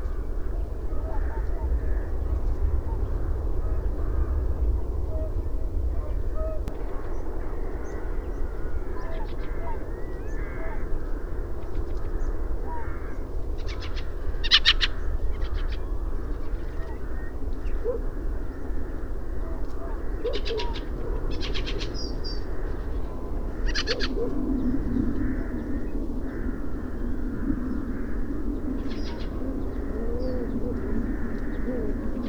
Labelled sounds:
Fieldfare (Turdus pilaris)
- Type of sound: call
- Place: Tacumshin Lake (East End), County Wexford, Ireland
- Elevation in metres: 0
- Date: 2022-12-10 09:00